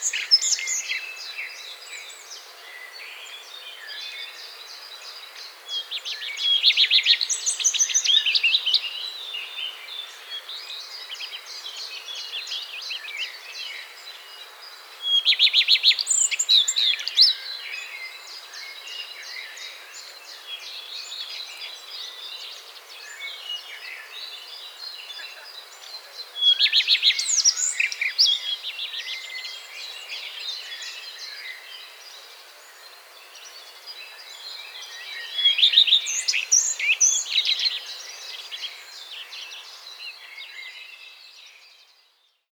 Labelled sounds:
Common Redstart (Phoenicurus phoenicurus)
- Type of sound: song